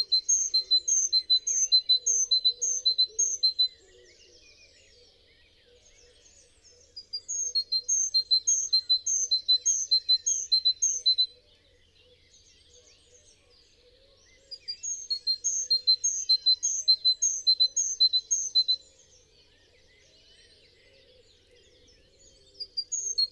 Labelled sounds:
Great Tit (Parus major)
- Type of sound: song